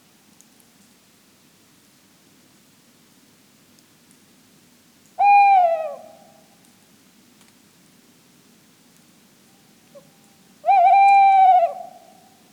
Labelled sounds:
Tawny Owl (Strix aluco)
- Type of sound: song